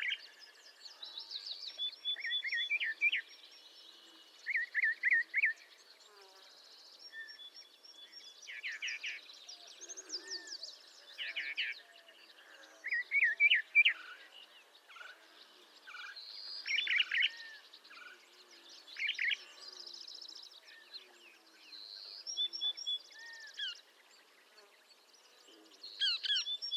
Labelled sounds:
Northern Mockingbird (Mimus polyglottos)
- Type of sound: song